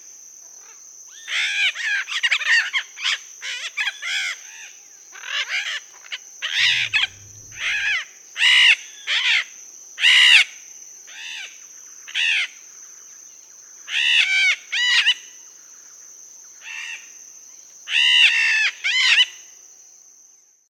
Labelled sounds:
Golden-collared Macaw (Primolius auricollis)
- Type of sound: call